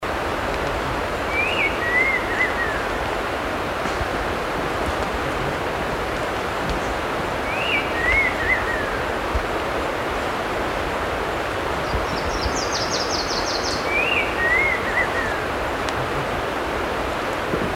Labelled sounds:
Slate-colored Grosbeak (Saltator grossus)
- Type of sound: song
- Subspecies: grossus
- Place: Zamora-Chinchipe: near Panguri, Ecuador
- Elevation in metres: 1700
- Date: 2006-09-26 06:50